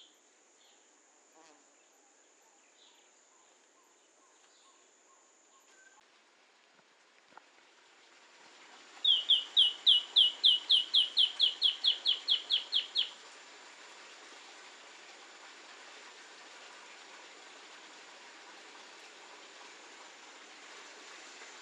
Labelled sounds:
Bare-crowned Antbird (Gymnocichla nudiceps)
- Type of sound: song